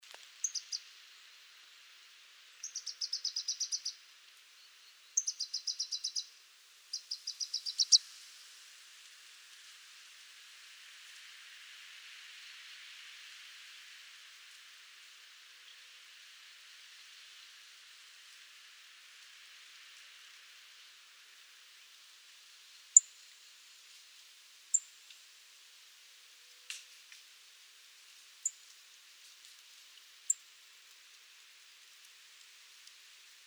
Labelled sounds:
Rufous-capped Warbler (Basileuterus rufifrons)
- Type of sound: call, song
- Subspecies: caudatus
- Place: Palo Injerto, Reserva Monte Mojino, Álamos, Sonora, Mexico
- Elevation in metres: 400
- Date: 2016-03-23 12:05
- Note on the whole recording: some weak/simple songs, then good calls